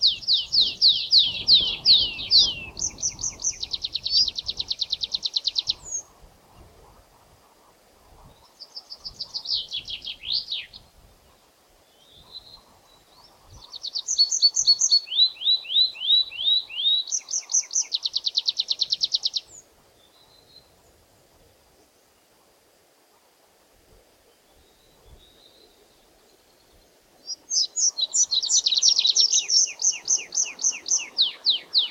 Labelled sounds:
Semicollared Flycatcher (Ficedula semitorquata)
- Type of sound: song